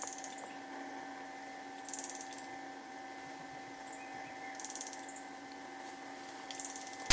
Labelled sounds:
Red-faced Crimsonwing (Cryptospiza reichenovii)
- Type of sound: call
- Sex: female
- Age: juvenile
- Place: Seldomseen, Vumba, Zimbabwe
- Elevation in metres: 1600
- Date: 2015-05-15 14:00
- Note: Calls given by a small party of females and juveniles